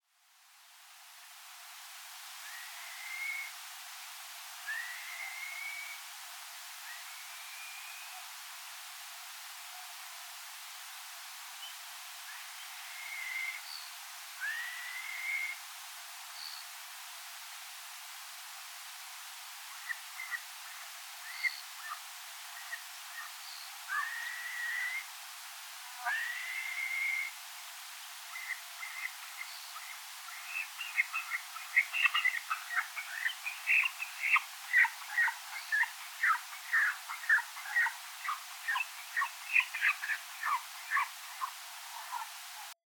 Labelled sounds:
Black-winged Kite (Elanus caeruleus)
- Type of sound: alarm call, flight call
- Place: City of Matlosana (near Hartbeesfontein), Southern DC, North West, South Africa
- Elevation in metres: 1400
- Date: 2021-05-21 16:30